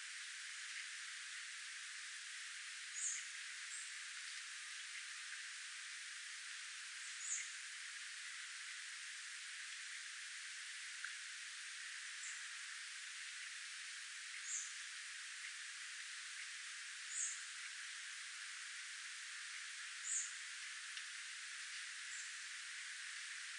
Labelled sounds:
Hawfinch (Coccothraustes coccothraustes)
- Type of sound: call